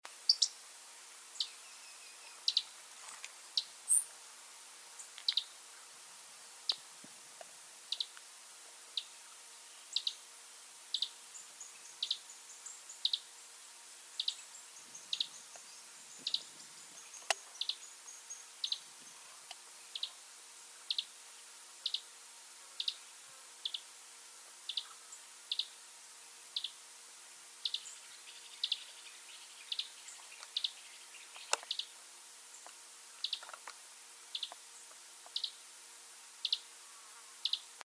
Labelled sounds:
Many-colored Chaco Finch (Saltatricula multicolor)
- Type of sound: call
- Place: Agua Blanca, Santa Cruz, Bolivia
- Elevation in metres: 500
- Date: 2001-09-25 12:00
- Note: Natural vocalizations from a bird sitting 3m up in dense chaco woodland. Overcast and remarkably cool weather